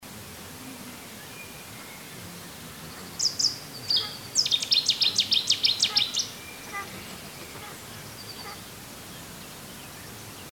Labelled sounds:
Cetti's Warbler (Cettia cetti)
- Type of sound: song
- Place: Portilla del Tietar, PN Monfragüe, Extremadura, Spain
- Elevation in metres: 240
- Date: 2014-04-06 17:30